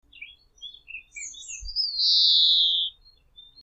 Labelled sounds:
European Greenfinch (Chloris chloris)
- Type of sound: song
- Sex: male
- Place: Cérilly, Allier, Auvergne-Rhône-Alpes, France
- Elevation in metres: 300
- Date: 2019-03-31 10:30